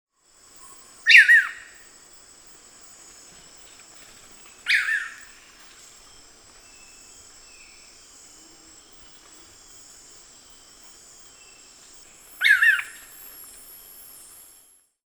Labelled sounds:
Rufous Piha (Lipaugus unirufus)
- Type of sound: call
- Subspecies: castaneotinctus
- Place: Playa de Oro, Esmeraldas Province, Ecuador
- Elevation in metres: 250
- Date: 2012-02-24 9:45